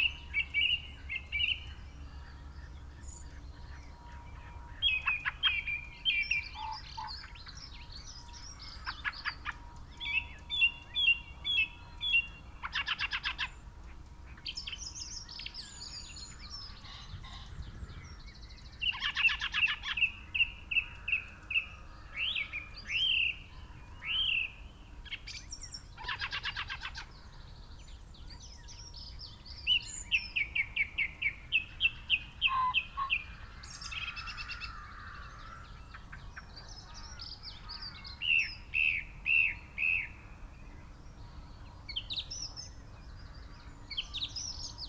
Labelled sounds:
Fieldfare (Turdus pilaris)